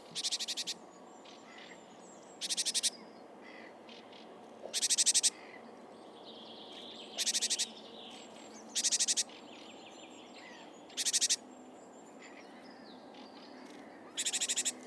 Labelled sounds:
Great Tit (Parus major)
- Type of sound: call
- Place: Yttertavle, Umeå, Västerbottens län, Sweden
- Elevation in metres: 10
- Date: 2017-05-04 08:00